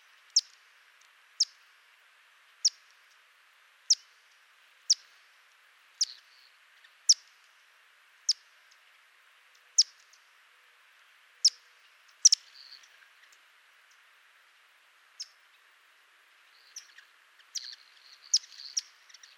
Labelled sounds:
Rivoli's Hummingbird (Eugenes fulgens)
- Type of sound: call